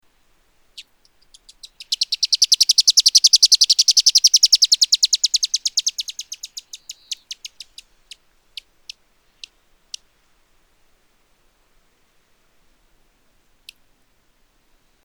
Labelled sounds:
Tawny Tit-Spinetail (Sylviorthorhynchus yanacensis)
- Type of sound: song
- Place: Abra Malaga, Cusco, Peru
- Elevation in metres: 4100
- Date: 2011-03-23 13:00
- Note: natural vocalization; song from one bird of a pair